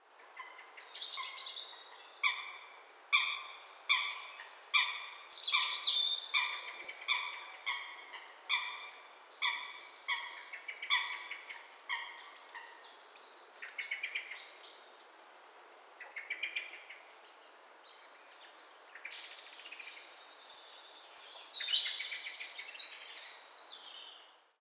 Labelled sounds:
Eurasian Coot (Fulica atra)
- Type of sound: alarm call, call
- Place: Sheffield District (near Sheffield), South Yorkshire, England, United Kingdom
- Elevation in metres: 110
- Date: 2019-03-01 08:00
- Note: Wide stereo 120 degrees. HP filter